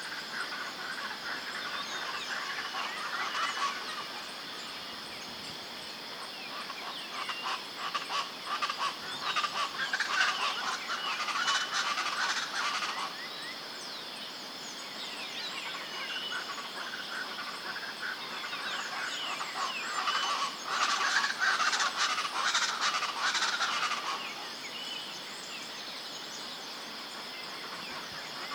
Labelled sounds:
Speckled Chachalaca (Ortalis guttata)